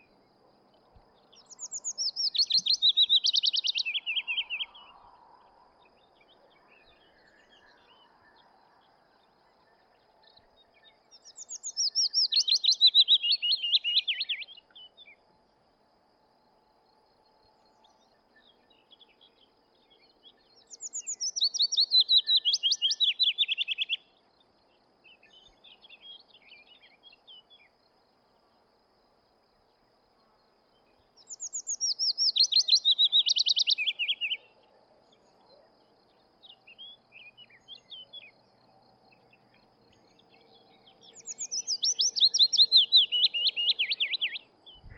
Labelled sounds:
Willow Warbler (Phylloscopus trochilus)
- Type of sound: song